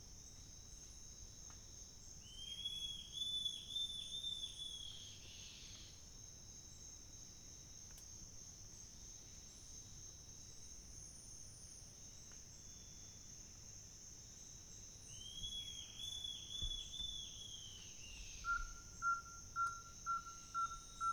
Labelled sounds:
Hairy-crested Antbird (Rhegmatorhina melanosticta)
- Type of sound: song